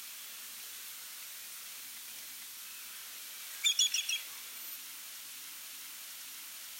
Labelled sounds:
Lesser Yellowlegs (Tringa flavipes)
- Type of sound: alarm call, flight call
- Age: juvenile
- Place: Isle of Sheppey (near Leysdown-on-Sea), Kent, England, United Kingdom
- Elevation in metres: 0
- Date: 2020-11-09 14:30